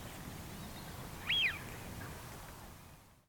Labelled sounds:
Eurasian Wigeon (Mareca penelope)
- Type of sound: call
- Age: adult
- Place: Arrondissement de Fontenay-le-Comte (near Lairoux), Vendée, Pays de la Loire, France
- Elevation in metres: 0
- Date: 2022-02-25 11:30